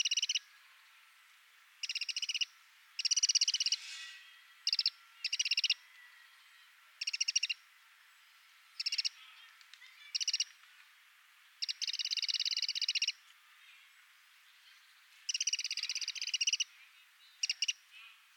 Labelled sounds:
Eurasian Wren (Troglodytes troglodytes)
- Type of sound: call